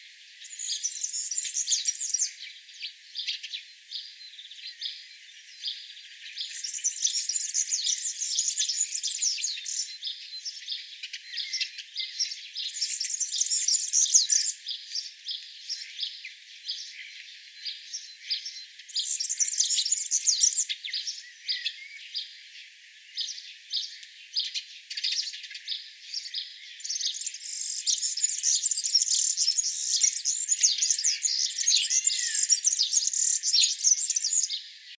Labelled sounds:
European Serin (Serinus serinus)
- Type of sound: song